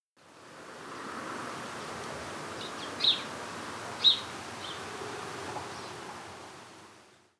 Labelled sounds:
House Sparrow (Passer domesticus)
- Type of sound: call
- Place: Santiago (near Tavira), Tavira, Faro, Portugal
- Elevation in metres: 10
- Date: 2019-09-17 10:16